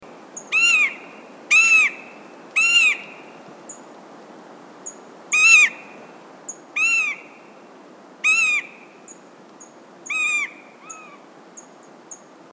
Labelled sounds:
Sichuan Jay (Perisoreus internigrans)
- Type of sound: call
- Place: below Mengbishan, Sichuan, China
- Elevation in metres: 4100
- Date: 2013-06-01 11:00